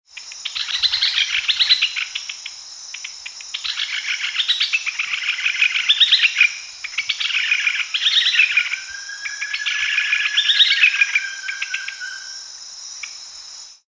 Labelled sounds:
Yellow-billed Nunbird (Monasa flavirostris)
- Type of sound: song
- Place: Allpahuayo - Mishana Reserve, Loreto, Peru
- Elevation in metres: 120
- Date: 2010-07-19 17:00